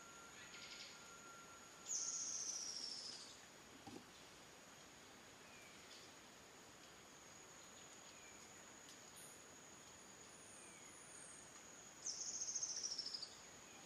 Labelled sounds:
Ornate Stipplethroat (Epinecrophylla ornata)
- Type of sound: call
- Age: adult
- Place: Trilha da castanheira - FLONA de Carajás, Brazil
- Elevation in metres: 700
- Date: 2023-09-10 8:37
- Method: in the hand